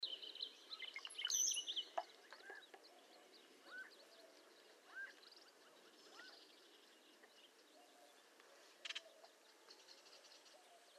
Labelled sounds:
Brown-headed Cowbird (Molothrus ater)
- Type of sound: song
- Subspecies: obscurus
- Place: Alamos, Sonora, Mexico
- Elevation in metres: 400
- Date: 2018-07-21 18:00
- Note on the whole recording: from an exposed perch high on a dead tree; Rancho El Palamar road